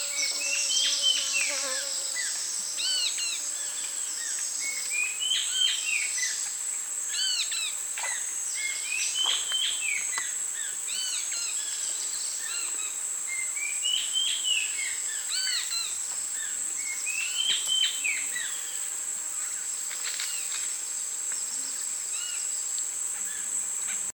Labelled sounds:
Amazonian Streaked Antwren (Myrmotherula multostriata)